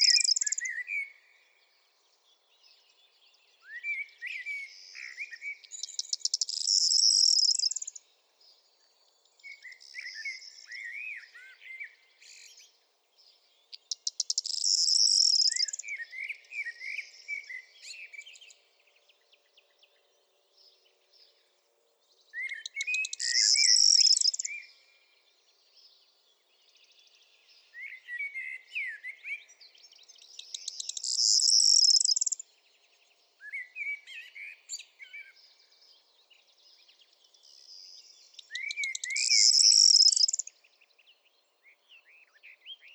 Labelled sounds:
Corn Bunting (Emberiza calandra)
- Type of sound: song